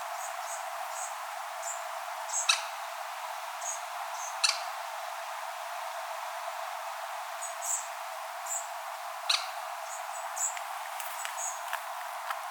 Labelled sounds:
Common Moorhen (Gallinula chloropus)
- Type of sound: alarm call